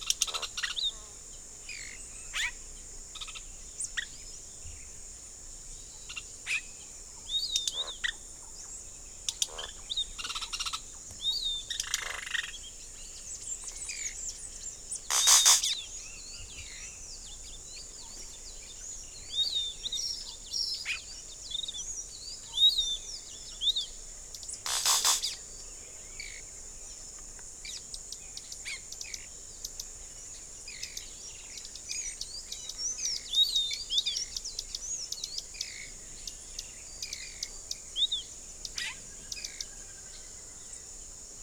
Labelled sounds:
Yellow-rumped Cacique (Cacicus cela)